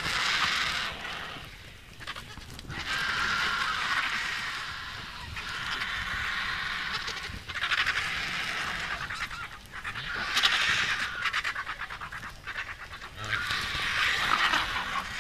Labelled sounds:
Griffon Vulture (Gyps fulvus)
- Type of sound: call